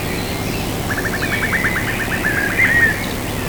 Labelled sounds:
Common Cuckoo (Cuculus canorus)
- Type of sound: nocturnal flight call
- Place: Massena (near Villeneuve-d'Ascq), Nord, Hauts-de-France, France
- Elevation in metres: 30
- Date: 2022-05-23 04:48